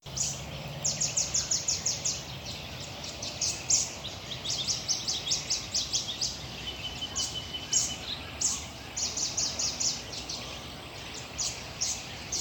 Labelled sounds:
Red-headed Myzomela (Myzomela erythrocephala)
- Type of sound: song
- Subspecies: erythrocephala
- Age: adult
- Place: Charles Darwin University, Darwin Municipality, Northern Territory, Australia
- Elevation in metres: 10
- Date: 2021-06-29 06:42